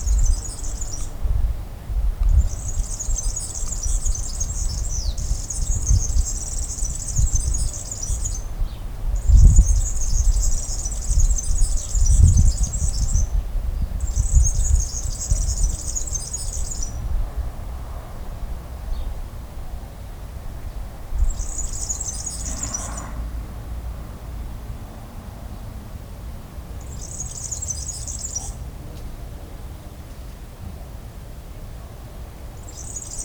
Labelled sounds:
European Serin (Serinus serinus)
- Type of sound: song